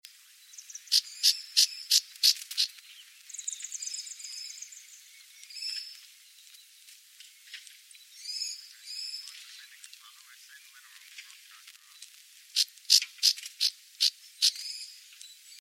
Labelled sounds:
Littoral Rock Thrush (Monticola imerina)
- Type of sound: call
- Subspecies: imerina
- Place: Anakao area, Madagascar
- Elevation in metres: 20
- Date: 2010-11-09 11:05